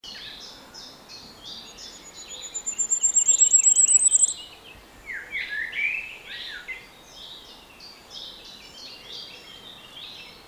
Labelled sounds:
Common Firecrest (Regulus ignicapilla)
- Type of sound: song
- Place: D, NW, LEV, Opladen. Imbacher Weg, Garten und Gartenbrachen, Germany
- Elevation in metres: 80
- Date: 2020-05-10 10:56